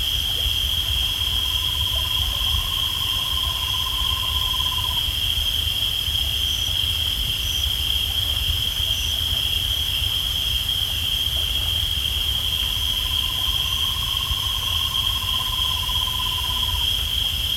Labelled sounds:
Buff-fronted Owl (Aegolius harrisii)
- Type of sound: song